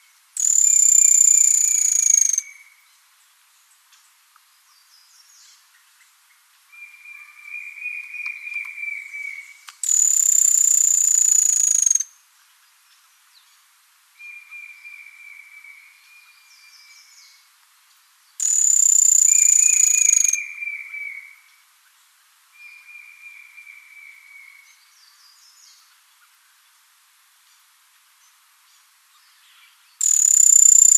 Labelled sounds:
Ochre-collared Piculet (Picumnus temminckii)
- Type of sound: song
- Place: Parque Estadual Intervales, SP, Brazil
- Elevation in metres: 800
- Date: 2016-09-14 07:15